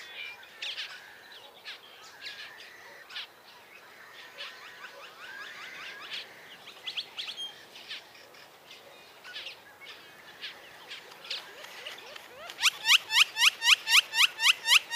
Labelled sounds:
Great-tailed Grackle (Quiscalus mexicanus)